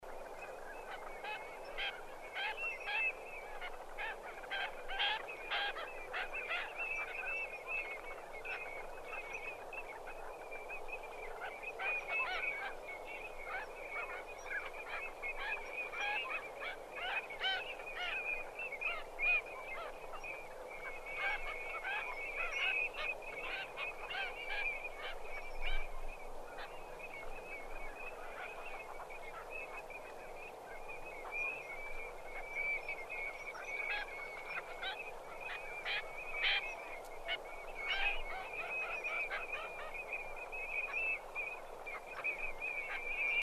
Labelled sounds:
Green-winged Teal (Anas carolinensis)
- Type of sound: call
- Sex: female, male
- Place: Prime Hook, DE, United States
- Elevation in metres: 0
- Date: 2012-02-16 09:23